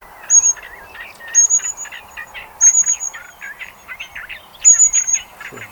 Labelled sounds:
Long-tailed Tit (Aegithalos caudatus)
- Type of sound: call
- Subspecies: tephronotus
- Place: Akseki NP, Antalya Province, Turkey
- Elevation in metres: 700
- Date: 2015-06-05 06:30